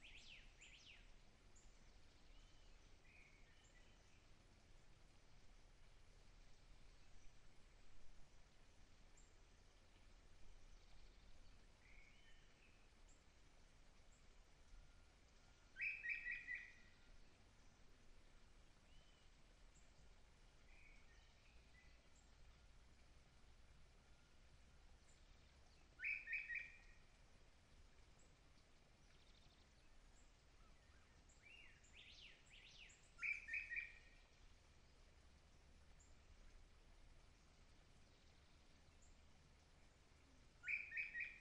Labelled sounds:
Brown Tinamou (Crypturellus obsoletus)
- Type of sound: song